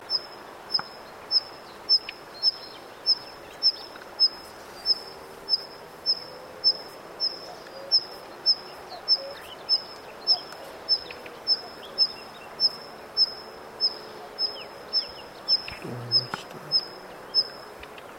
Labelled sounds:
Daurian Redstart (Phoenicurus auroreus)
- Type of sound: call
- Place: Erdene, Töv, Mongolia
- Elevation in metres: 1600
- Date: 2017-06-01 08:00